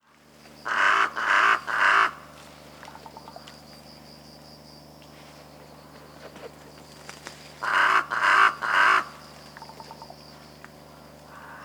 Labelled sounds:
Brown-necked Raven (Corvus ruficollis)
- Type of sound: call
- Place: Ksar Ghilane Oasis, Douz, Kébili, Tunisia
- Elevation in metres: 220
- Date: 2016-02-15 18:30
- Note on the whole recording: A group roosting in palm trees for the night. High-pass filtered (200Hz, 6dB)